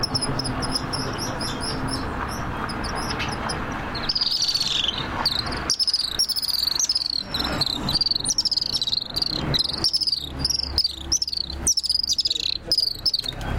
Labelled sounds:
Little Swift (Apus affinis)
- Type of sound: call
- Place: Khomas Region, Namibia
- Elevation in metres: 1800
- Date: 2016-10-17 08:00